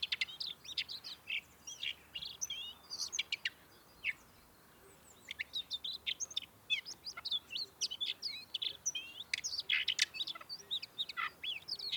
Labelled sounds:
Alpine Accentor (Prunella collaris)
- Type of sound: subsong